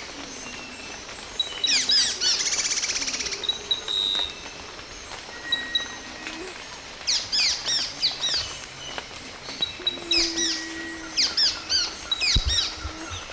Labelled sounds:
White-flanked Antwren (Myrmotherula axillaris)